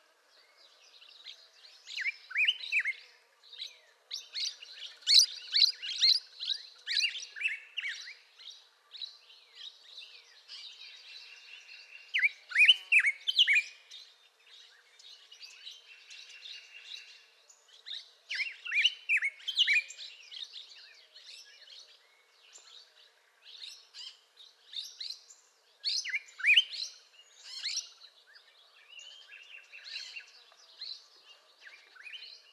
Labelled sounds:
Yellow Grosbeak (Pheucticus chrysopeplus)